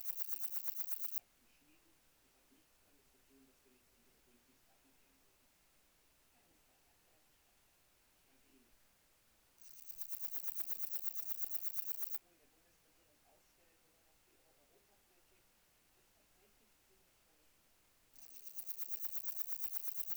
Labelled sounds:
Chelmos Greek Bush-cricket (Parnassiana chelmos)
- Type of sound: calling song